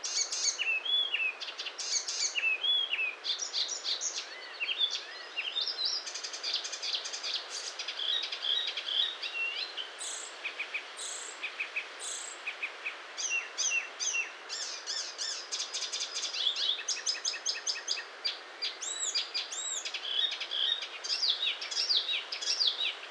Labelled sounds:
Icterine Warbler (Hippolais icterina)
- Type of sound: song